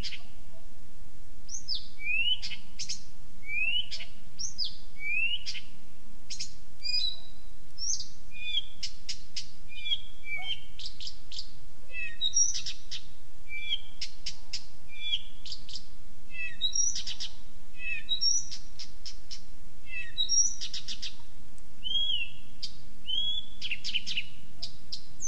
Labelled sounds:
Blyth's Reed Warbler (Acrocephalus dumetorum)
- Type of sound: song